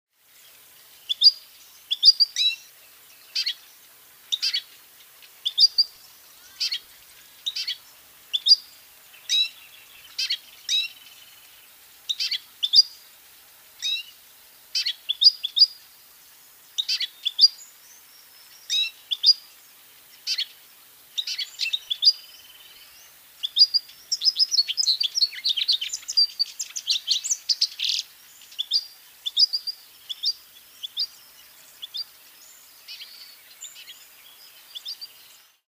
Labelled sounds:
Lawrence's Goldfinch (Spinus lawrencei)
- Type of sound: call, flight call, song
- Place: Otay Mountain, near Dulzura, San Diego County, California, United States
- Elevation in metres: 1000
- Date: 2020-03-22 07:04
- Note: called in flight at end of recording